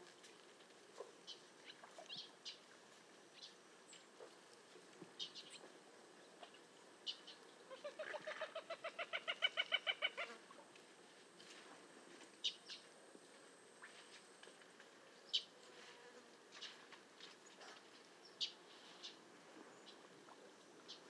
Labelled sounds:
Cooper's Hawk (Accipiter cooperii)
- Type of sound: call